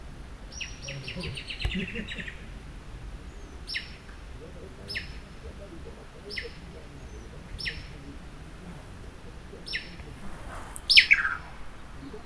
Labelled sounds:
Rwenzori Turaco (Gallirex johnstoni)
- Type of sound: call
- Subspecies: johnstoni
- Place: Rwenzori Mountains, Western Region, Uganda
- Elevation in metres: 3170
- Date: 2023-06-28 15:00